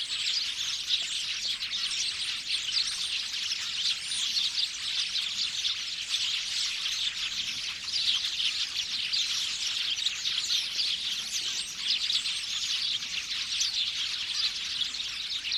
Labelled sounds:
Eurasian Tree Sparrow (Passer montanus)